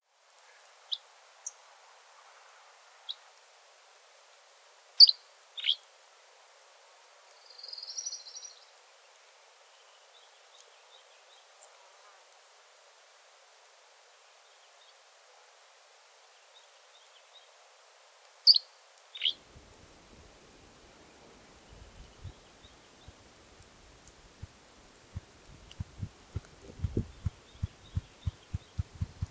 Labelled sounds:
American Dusky Flycatcher (Empidonax oberholseri)
- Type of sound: call, song
- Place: Goshen, Bingham County, Idaho, United States
- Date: 2011-05-14 13:46
- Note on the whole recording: Some intervals shortened